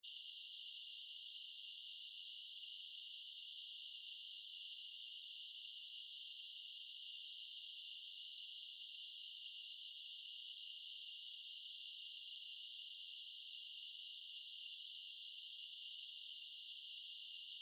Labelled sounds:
Goldcrest (Regulus regulus)
- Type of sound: call
- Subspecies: buturlini
- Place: Elbrusskiy rayon, Kabardino-Balkarskaya Republits, Russian Federation
- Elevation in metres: 1500
- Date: 2016-10-13 08:00